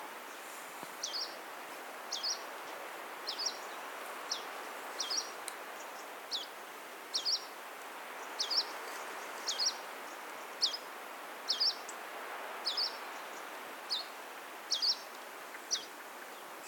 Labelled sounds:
Hume's Leaf Warbler (Phylloscopus humei)
- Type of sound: call
- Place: Ostklippe, Helgoland, Schleswig-Holstein, Germany
- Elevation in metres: 10
- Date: 2022-11-04 11:30